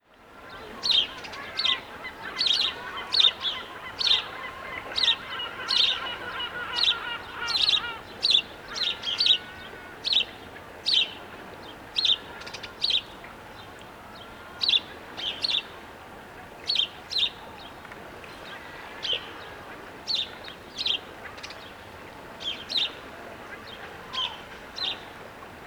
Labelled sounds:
House Sparrow (Passer domesticus)
- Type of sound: call
- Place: Marseille, Bouches-du-Rhône, Provence-Alpes-Côte d'Azur, France
- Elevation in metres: 10
- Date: 2015-04-25 08:30